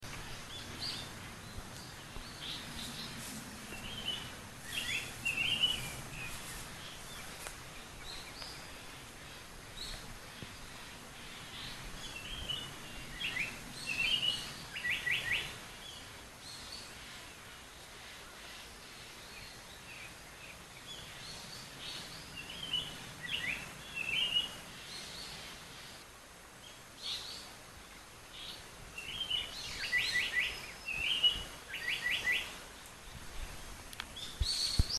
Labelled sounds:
Japanese Paradise Flycatcher (Terpsiphone atrocaudata)
- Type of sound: song
- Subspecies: atrocaudata
- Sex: male
- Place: Yeonhwasan, Goseong-gun, Gyeongsangnam-do, South Korea
- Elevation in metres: 200
- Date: 2014-06-07 10:00
- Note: Recording made using LG Optimus smartphone. Two male Japanese Paradise-flycatchers were heard singing along a roadside near Yeonhwasan Provincial Park. One of the males was observed and photographed; this is the bird on the recording. The habitat was second-growth broadleaf deciduous forest, with a small stream nearby. The habitat was at the base of a mountainside, near a rice paddy. The bird was very active, flying back and forth across the roadway, and capturing insects on the fly. No sign of a female bird was found, but this species has been known to breed at this location in the past